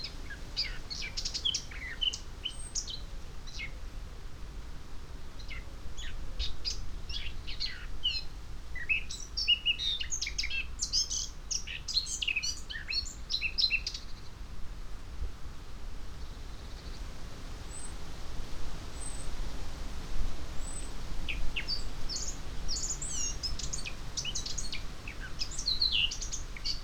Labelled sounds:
Eurasian Blackcap (Sylvia atricapilla)